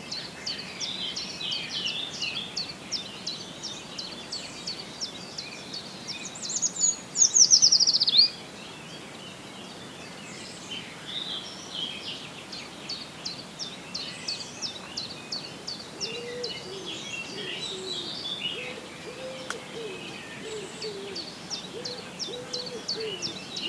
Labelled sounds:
Eurasian Treecreeper (Certhia familiaris)
- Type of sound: song